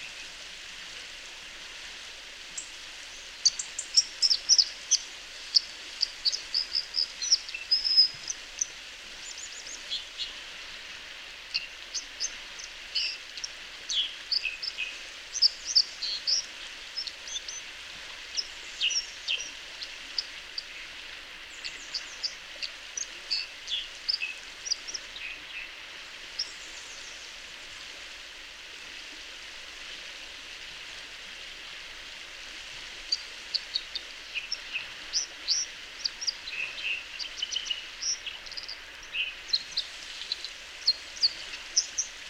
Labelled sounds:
White-throated Dipper (Cinclus cinclus)
- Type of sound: song